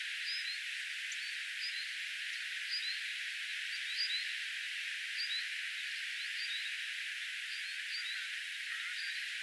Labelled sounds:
Eurasian Siskin (Spinus spinus)
- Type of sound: call
- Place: Baikal Ringing Station, Tankhoy, Irkutsk, Russian Federation
- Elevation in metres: 440
- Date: 2018-05-29 06:40